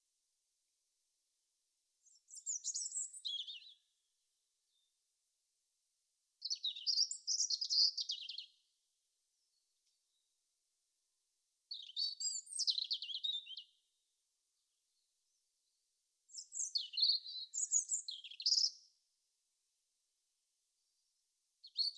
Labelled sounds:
European Robin (Erithacus rubecula)
- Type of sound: song